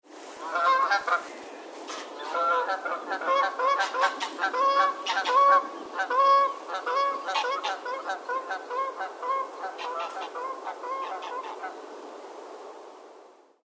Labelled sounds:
Canada Goose (Branta canadensis)
- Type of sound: call
- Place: Raaphorstpolder, Wassenaar, ZH, Netherlands
- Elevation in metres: -0
- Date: 2011-02-16 10:45
- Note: A low flying pair. [52.126, 4.409]